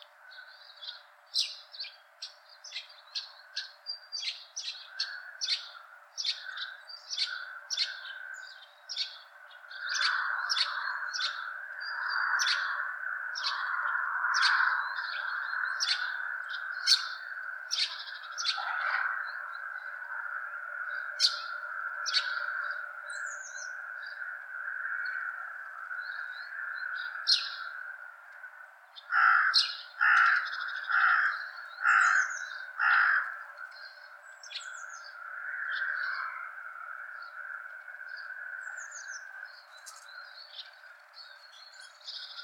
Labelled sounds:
Carrion Crow (Corvus corone)
- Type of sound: call